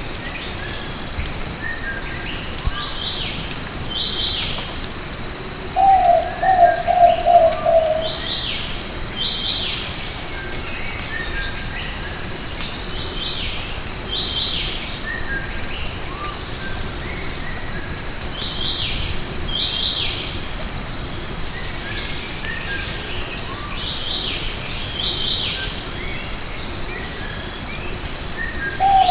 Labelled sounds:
Whiskered Pitta (Erythropitta kochi)
- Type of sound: song